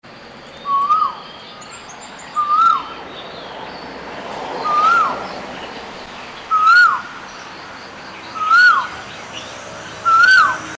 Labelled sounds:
Asian Koel (Eudynamys scolopaceus)
- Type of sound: song
- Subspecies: malayanus
- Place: Samarn Bird Camp, Phetchaburi, Thailand
- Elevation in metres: 250
- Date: 2012-01-25
- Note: Singing in the predawn light from one of the trees in the grounds